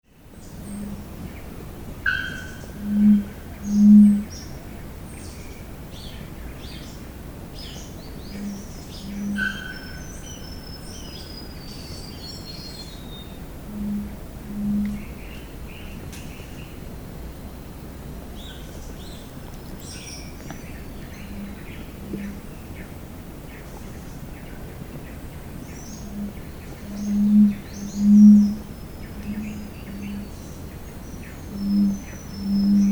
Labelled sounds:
Red-ruffed Fruitcrow (Pyroderus scutatus)
- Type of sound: song
- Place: Bananal, State of São Paulo, Brazil
- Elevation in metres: 1200
- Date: 2018-09-08 07:30